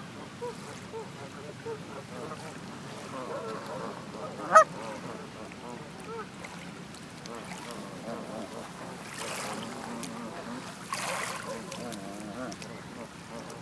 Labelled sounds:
Canada Goose (Branta canadensis)